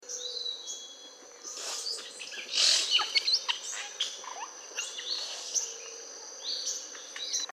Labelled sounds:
Yellow-rumped Cacique (Cacicus cela)
- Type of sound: call, flight chase call
- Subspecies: cela
- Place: RN Chuchini, Beni Department, Bolivia
- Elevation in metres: 150
- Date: 2021-11-08 06:22